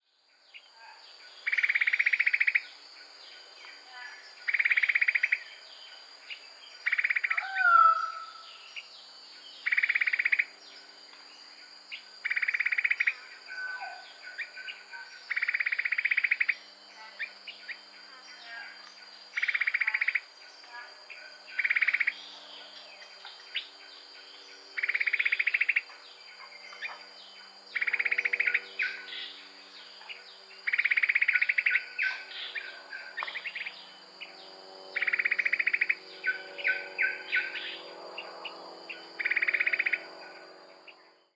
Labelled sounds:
Cream-vented Bulbul (Pycnonotus simplex)
- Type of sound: call
- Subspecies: simplex
- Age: adult
- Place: Upper Peirce Forest, Singapore
- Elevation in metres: 40
- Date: 2021-04-13 08:30